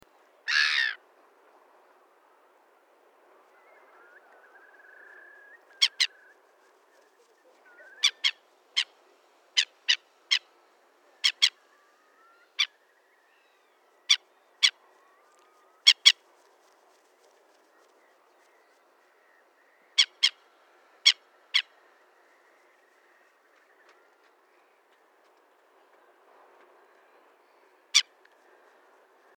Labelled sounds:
Brown-hooded Gull (Chroicocephalus maculipennis)
- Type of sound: call
- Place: Estero Caulin, Chiloe Island, X Region, Chile
- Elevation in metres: 0
- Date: 2010-02-05 15:45
- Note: two call types from a flying bird